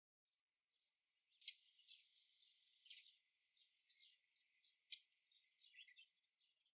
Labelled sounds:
Lesser Whitethroat (Curruca curruca)
- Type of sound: call
- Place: Dead Sea Region, Be'er Sheva, South District, Israel
- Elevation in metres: -360
- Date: 2016-04-01 15:00